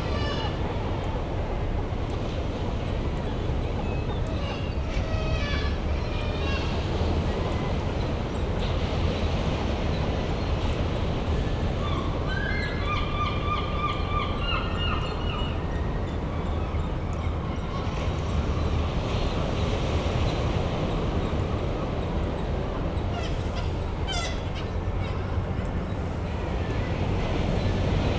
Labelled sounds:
Black-legged Kittiwake (Rissa tridactyla)